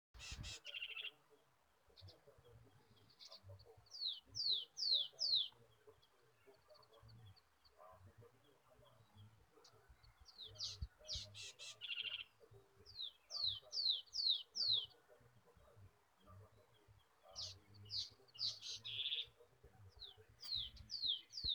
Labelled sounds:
Rattling Cisticola (Cisticola chiniana)
- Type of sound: call, territorial
- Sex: male
- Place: msangairo, kajiado county, Kenya
- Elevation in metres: 1800
- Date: 2017-03-20